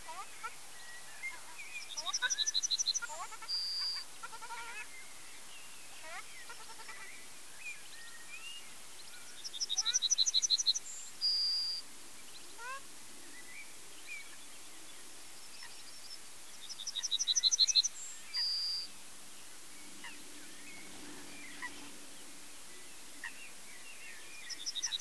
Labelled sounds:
Ruddy Shelduck (Tadorna ferruginea)